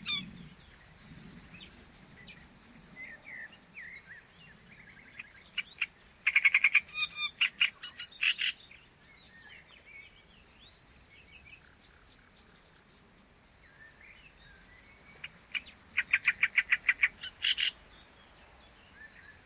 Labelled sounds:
Great Reed Warbler (Acrocephalus arundinaceus)
- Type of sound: song